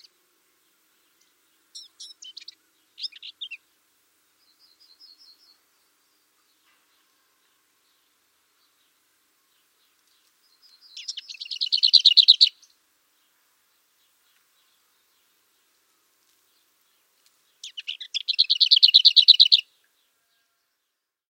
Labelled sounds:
Lesser Whitethroat (Curruca curruca)
- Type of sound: song